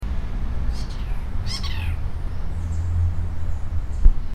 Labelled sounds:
Squirrel Cuckoo (Piaya cayana)
- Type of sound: Call feeding
- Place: Las Lomas, Panama
- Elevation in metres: 60
- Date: 2011-09-17 09:42